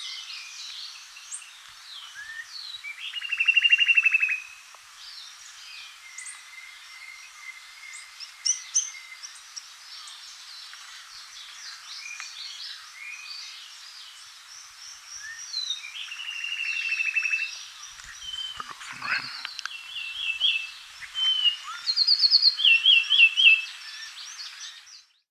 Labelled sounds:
Peruvian Wren (Cinnycerthia peruana)
- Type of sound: song